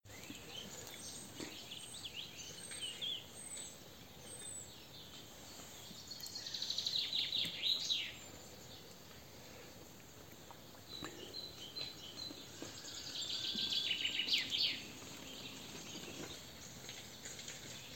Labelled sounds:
Common Chaffinch (Fringilla coelebs)
- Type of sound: song
- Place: Cuenca Alta del Manzanares (near Soto del Real), Madrid, Comunidad de Madrid, Spain
- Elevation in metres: 1000
- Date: 2020-05-13 9:04